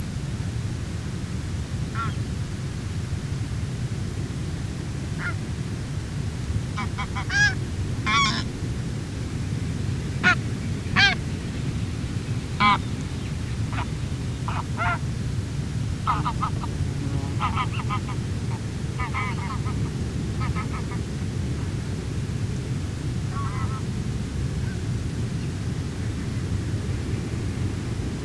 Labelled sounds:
Greylag Goose (Anser anser)
- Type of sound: nocturnal flight call
- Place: Tory Island, County Donegal, County Donegal, Ireland
- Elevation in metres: 10
- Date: 2021-08-05 03:00